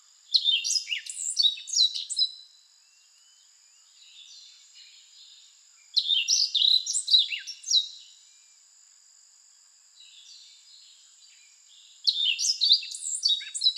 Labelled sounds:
Orange-billed Nightingale-Thrush (Catharus aurantiirostris)
- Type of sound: song